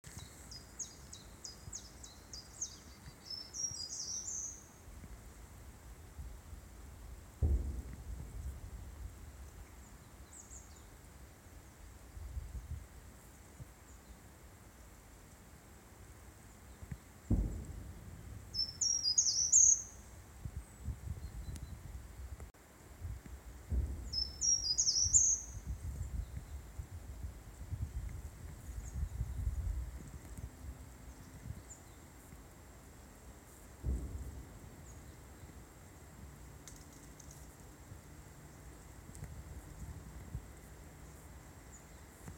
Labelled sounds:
Short-toed Treecreeper (Certhia brachydactyla)
- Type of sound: song
- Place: Teglstrup Hegn, Helsingør Municipality, Capital Region of Denmark, Denmark
- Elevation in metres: 30
- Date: 2019-04-13 12:30